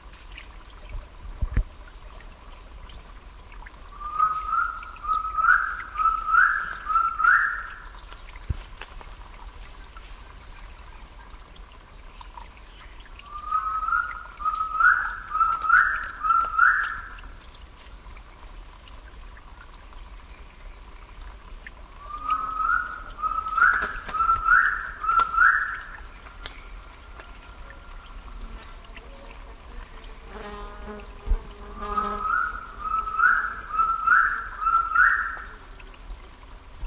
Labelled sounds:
Hill Partridge (Arborophila torqueola)
- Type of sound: song